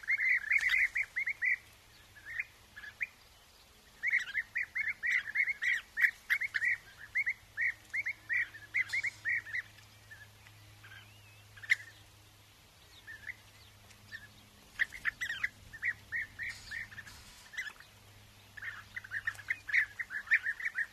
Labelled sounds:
European Bee-eater (Merops apiaster)